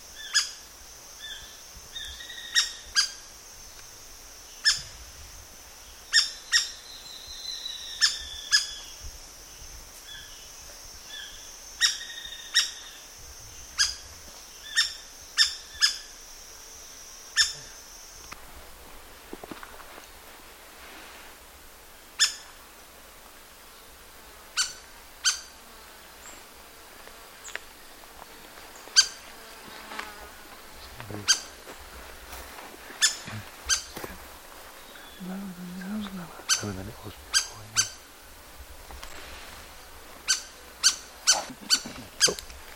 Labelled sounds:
White-eared Myza (Myza sarasinorum)
- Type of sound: call